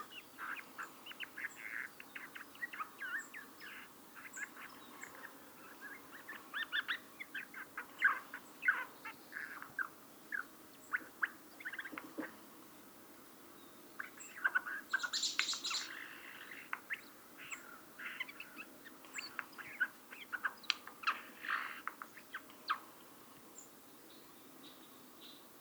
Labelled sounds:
Eurasian Jay (Garrulus glandarius)